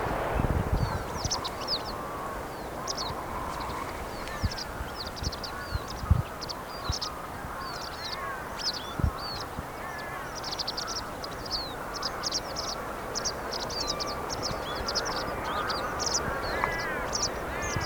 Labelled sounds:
White Wagtail (Motacilla alba)
- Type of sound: flight call
- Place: Gedser, Kroghage, Denmark
- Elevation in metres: 8
- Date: 2010-09-12 06:46
- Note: Recording as they were migrating south. Single migration/flight call from tree pipit at the very end